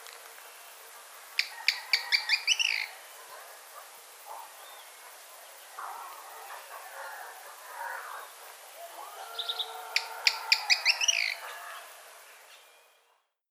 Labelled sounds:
Pearly-vented Tody-Tyrant (Hemitriccus margaritaceiventer)
- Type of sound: call, song
- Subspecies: septentrionalis
- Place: Mana Dulce, Cundinamarca, Colombia
- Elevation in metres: 380
- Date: 2018-07-22 16:30